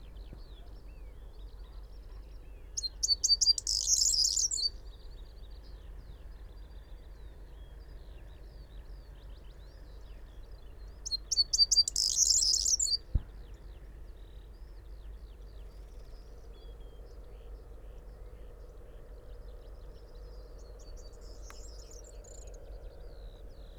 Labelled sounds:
Corn Bunting (Emberiza calandra)
- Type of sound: song
- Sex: male
- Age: adult
- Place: Ryedale District (near East Lutton), North Yorkshire, England, United Kingdom
- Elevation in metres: 90
- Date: 2021-04-20 07:01
- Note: Corn bunting song ... dpa 4060s in parabolic to MixPre3 ... not edited ... back ground noise